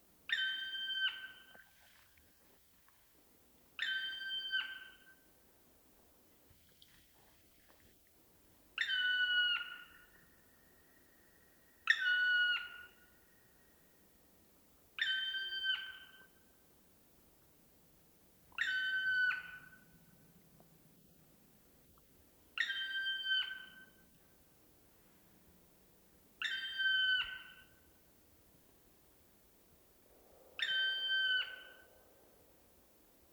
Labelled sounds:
Black Woodpecker (Dryocopus martius)
- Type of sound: call